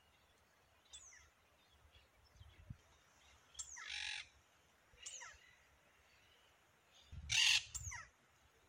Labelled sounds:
Cream-backed Woodpecker (Campephilus leucopogon)
- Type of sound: call
- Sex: male
- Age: adult
- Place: Berduc, Colón, Entre Ríos, Argentina
- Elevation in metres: 20
- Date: 2022-04-26 09:00